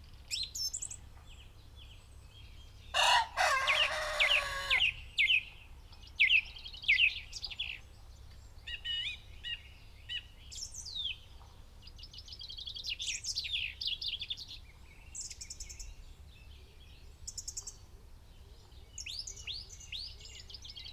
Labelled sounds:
Song Thrush (Turdus philomelos)
- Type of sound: song